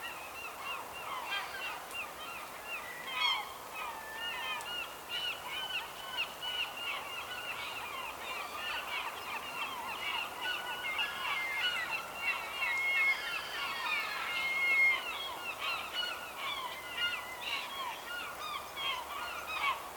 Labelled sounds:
European Herring Gull (Larus argentatus)
- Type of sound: call
- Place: Bernissart, Hainaut, Wallonie, Belgium
- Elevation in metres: 20
- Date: 2021-01-27 16:00
- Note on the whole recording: Gulls on a pond. Recorded: Bird calling while on the water mew call, maaeaeae Recording equipment: AudioMoth v1.1.0